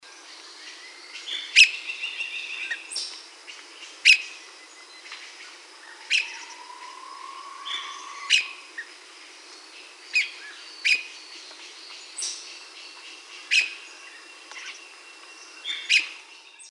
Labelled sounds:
White-shouldered Fire-eye (Pyriglena leucoptera)
- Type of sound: call
- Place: Boa Nova, BA - wet forest, Brazil
- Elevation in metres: 825
- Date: 1999-05-12 06:30
- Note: Humid forest. Two males on a log. This is Call D in our DVD-ROM 'Birds of Brazil'